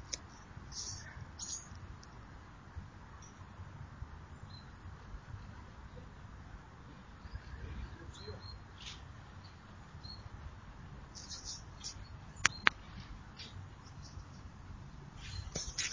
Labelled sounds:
Great Tit (Parus major)